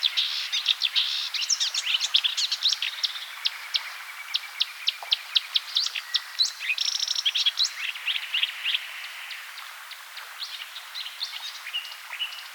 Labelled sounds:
Marsh Warbler (Acrocephalus palustris)
- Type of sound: song